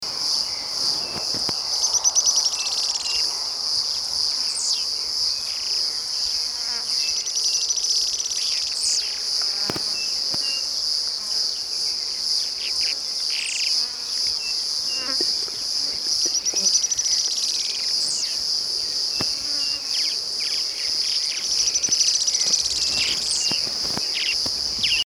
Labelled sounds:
Stripe-crowned Spinetail (Cranioleuca pyrrhophia)
- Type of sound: song
- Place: Barra do Quaraí, Rio Grande do Sul, Brazil
- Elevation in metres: 50
- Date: 2019-11-25 07:00